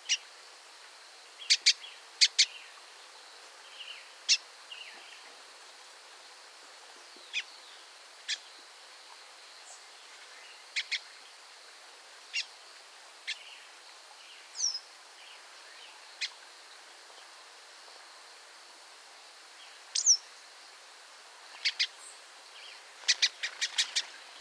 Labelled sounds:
Olivaceous Siskin (Spinus olivaceus)
- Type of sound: call